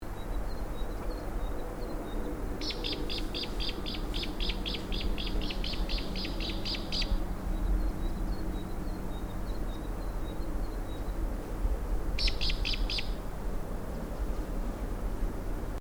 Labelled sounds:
Yellow-billed Blue Magpie (Urocissa flavirostris)
- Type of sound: song
- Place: Sela, Arunachal Pradesh, India
- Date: 2009-02-11
- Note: Bird flying from bush to bush along road to Sela Pass